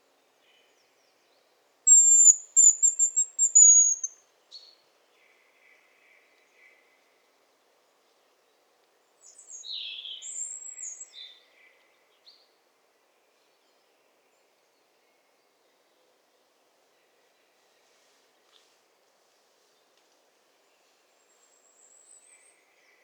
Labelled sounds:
Hazel Grouse (Tetrastes bonasia)
- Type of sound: song
- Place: Bellefontaine, Jura, Bourgogne-Franche-Comté, France
- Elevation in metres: 1100
- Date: 2021-04-23 07:00